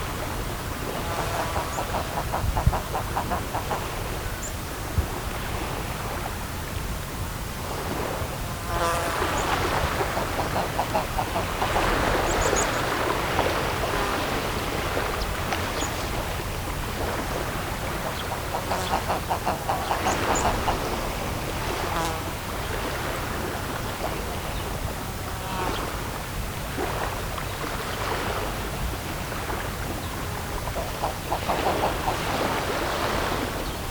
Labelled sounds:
Common Eider (Somateria mollissima)
- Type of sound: call
- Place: Gedser Odde, Gedser Point, most southern point of Scandinavia, Denmark
- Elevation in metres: 0
- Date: 2014-09-29 12:33
- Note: Calls from a small flock resting at sea close to shore - however some wave sounds too. Non-breeding period